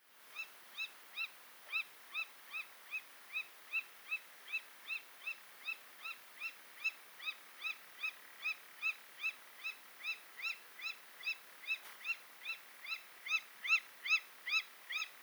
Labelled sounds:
African Wattled Lapwing (Vanellus senegallus)
- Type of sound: call
- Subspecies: senegallus
- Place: Lompoul, Louga Region, Senegal
- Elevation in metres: 20
- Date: 2017-03-10 23:00
- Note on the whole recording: Single bird calling (territorial call / song?) while flying around at night on edge of dunes and savanna, gradually approaching my position; almost full moon